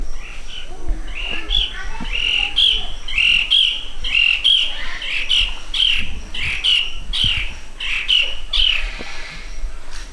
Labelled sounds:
Varied Triller (Lalage leucomela)
- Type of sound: song
- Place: Saidowai Guesthouse, Sewa Bay, Normanby Island, Milne Bay Province, Papua New Guinea
- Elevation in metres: 1
- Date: 2009-02-28